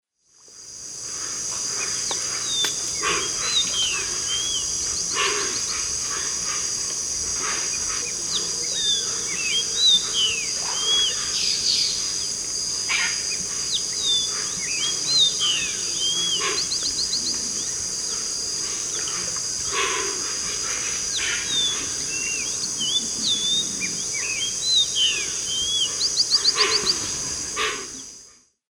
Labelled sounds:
Epaulet Oriole (Icterus cayanensis)
- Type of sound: song
- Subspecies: chrysocephalus
- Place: Sucumbíos: 'La Selva Jungle Lodge', n bank Río Napo, Ecuador
- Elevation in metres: 220